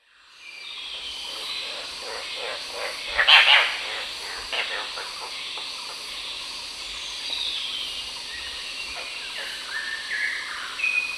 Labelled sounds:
Red-bearded Bee-eater (Nyctyornis amictus)
- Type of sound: call
- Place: Kaeng Krachan National Park, KM 26-29, Phetchaburi, Thailand
- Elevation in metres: 900
- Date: 2016-04-24 07:00